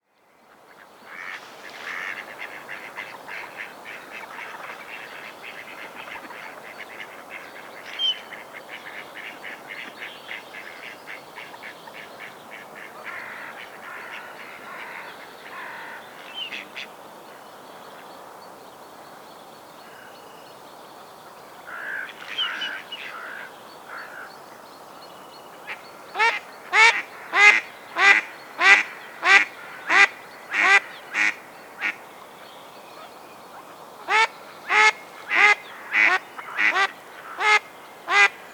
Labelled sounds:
Mallard (Anas platyrhynchos)
- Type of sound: call, display
- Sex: female, male
- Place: Vartiokylänlahti, Helsinki, Uusimaa, Finland
- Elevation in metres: 0
- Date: 2021-04-03 08:20
- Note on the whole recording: Display calls and squaking of both sexes